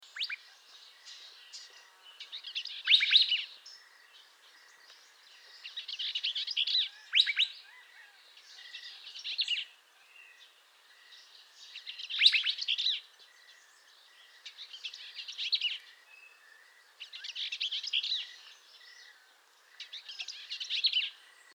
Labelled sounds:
Curve-billed Thrasher (Toxostoma curvirostre)
- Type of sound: call
- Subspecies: celsum
- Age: adult
- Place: Leslie Canyon National Wildlife Refuge, Cochise County, Arizona, United States
- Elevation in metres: 1400
- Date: 2022-09-06 07:44
- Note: same spot at upper end of refuge as calling bird(s) have been recorded the last four visits or so